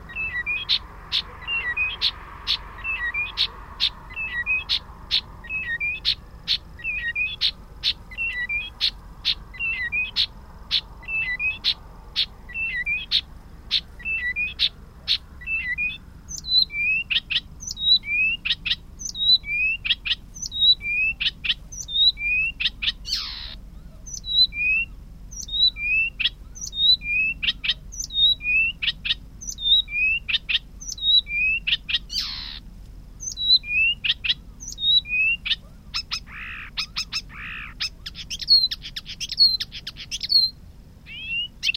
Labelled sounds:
Blyth's Reed Warbler (Acrocephalus dumetorum)
- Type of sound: song